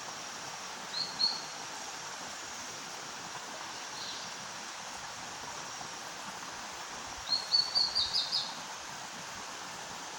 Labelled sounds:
Dull-mantled Antbird (Sipia laemosticta)
- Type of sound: song